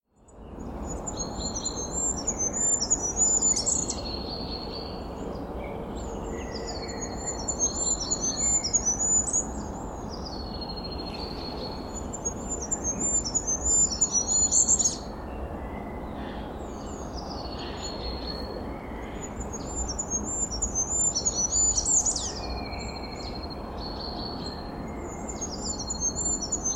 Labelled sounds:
Goldcrest (Regulus regulus)
- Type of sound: song
- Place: Berlin, Berlin, Germany
- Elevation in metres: 70
- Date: 2012-04-20 00:00